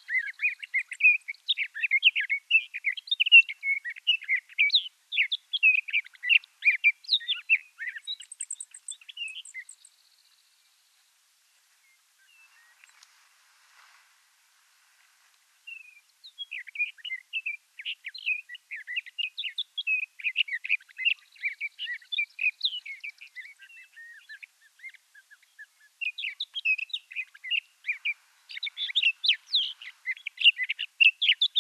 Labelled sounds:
Sage Thrasher (Oreoscoptes montanus)
- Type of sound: song